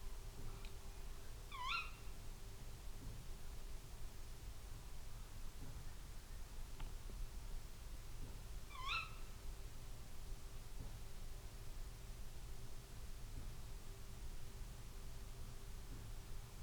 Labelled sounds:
Tawny Owl (Strix aluco)
- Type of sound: call